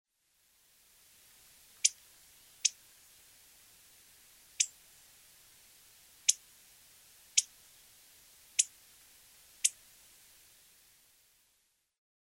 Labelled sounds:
Black-crested Finch (Lophospingus pusillus)
- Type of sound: alarm call
- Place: Alrededores San Jose de Las Salinas, Cordoba, Argentina